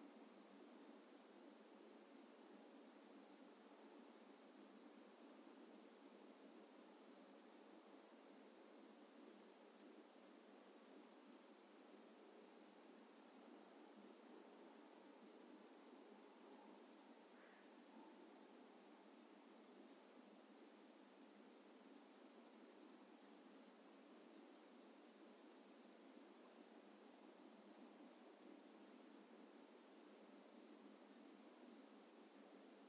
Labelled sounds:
Common Blackbird (Turdus merula)
- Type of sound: call